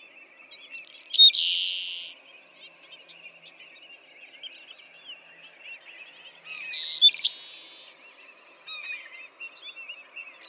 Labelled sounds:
Seaside Sparrow (Ammospiza maritima)
- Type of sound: song